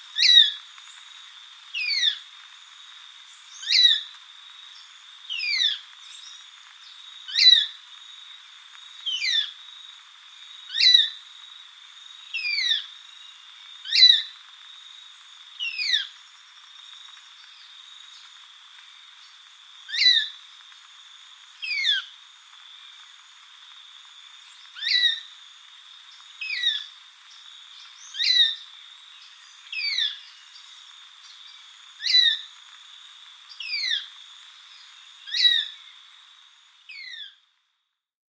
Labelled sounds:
Maranon Spinetail (Synallaxis maranonica)
- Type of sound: song